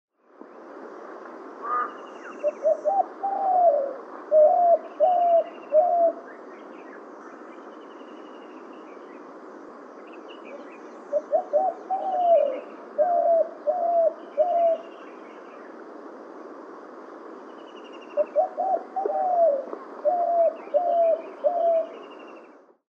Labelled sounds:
Spotted Dove (Spilopelia chinensis)
- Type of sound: song
- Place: Nameri area along the river, Assam, India
- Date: 2018-04-06 16:00